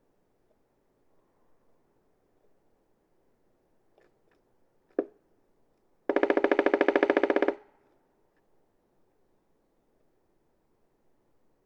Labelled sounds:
Eurasian Three-toed Woodpecker (Picoides tridactylus)
- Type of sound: drumming